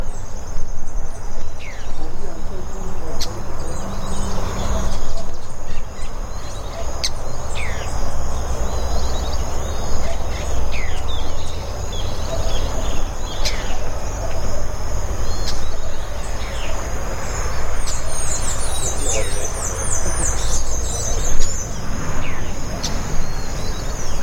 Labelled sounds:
Yellow-chinned Spinetail (Certhiaxis cinnamomeus)
- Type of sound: call
- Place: Botanic Gardens, Georgetown, Guyana
- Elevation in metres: 0
- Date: 2010-03-13 06:19
- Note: natural vocalization, foraging. wide spectrum 'check' at 3, 7, 13 sec